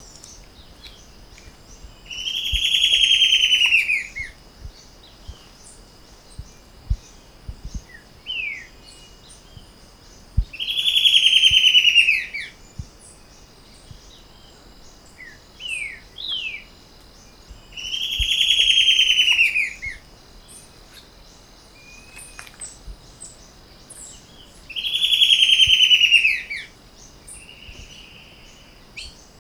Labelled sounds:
Red-billed Scythebill (Campylorhamphus trochilirostris)
- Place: La Piñuela, Cocorná, Antioquia, Colombia
- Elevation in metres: 1100
- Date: 2023-01-20 07:00